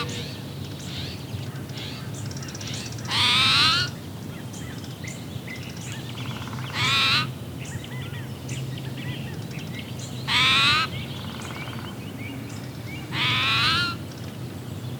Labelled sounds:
Spotted Towhee (Pipilo maculatus)
- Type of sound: call